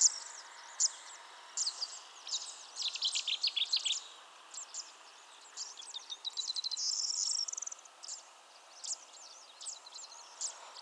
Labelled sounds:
Zitting Cisticola (Cisticola juncidis)
- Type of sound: song